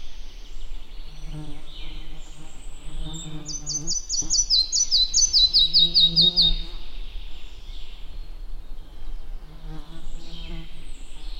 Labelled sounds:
Red-breasted Flycatcher (Ficedula parva)
- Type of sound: song